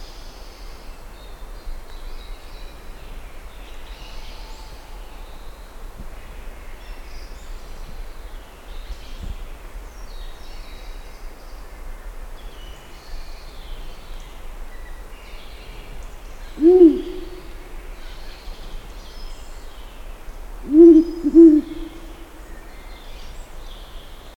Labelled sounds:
Ural Owl (Strix uralensis)
- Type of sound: song